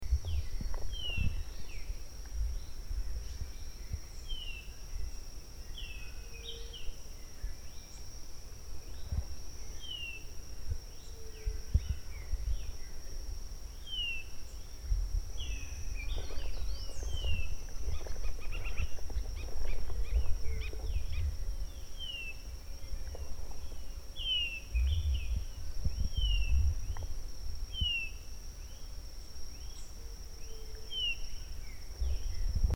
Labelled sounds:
Blue-naped Chlorophonia (Chlorophonia cyanea)
- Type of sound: song
- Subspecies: cyanea
- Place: Forestal Belga (Cruce Caballero), San Pedro, Misiones, Argentina
- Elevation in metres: 420
- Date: 2019-10-19 10:00
- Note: BLL535-42 "AVES ARGENTINAS/AOP Inventario Fauna"